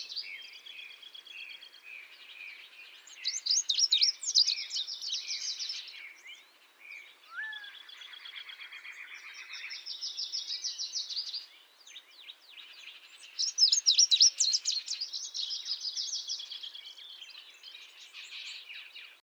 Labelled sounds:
Lazuli Bunting (Passerina amoena)
- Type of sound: song